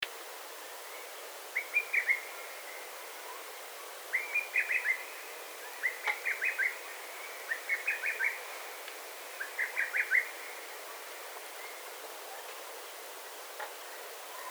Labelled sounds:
Lesser Cuckoo (Cuculus poliocephalus)
- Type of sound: song
- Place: Eaglenest Wildlife Sanctuary, Arunachal Pradesh, India
- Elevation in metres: 2700
- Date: 2013-04-29 03:00
- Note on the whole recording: Singing in the night, near Sessi camp. Probably in flight